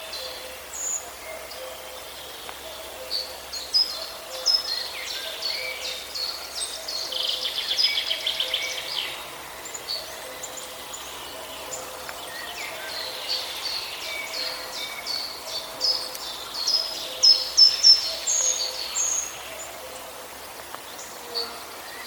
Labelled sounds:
Short-toed Treecreeper (Certhia brachydactyla)
- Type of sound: call
- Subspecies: brachydactyla
- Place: Kuligow, Mazowieckie region, Poland
- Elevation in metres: 60
- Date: 2010-05-01
- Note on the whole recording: different calls, some faint or sharp high pitched ones and the diagnostic and typical series of loud tit-tit calls, a variety of other birds quite loud in the background